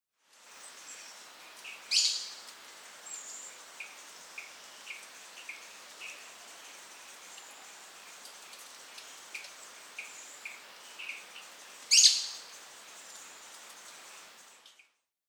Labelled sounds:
White-bellied Cuckooshrike (Coracina papuensis)
- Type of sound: call
- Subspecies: perpallida
- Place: Aiope headwaters, Kunua District, Autonomous Region of Bougainville, Papua New Guinea
- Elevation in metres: 1440
- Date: 2019-11-01 07:10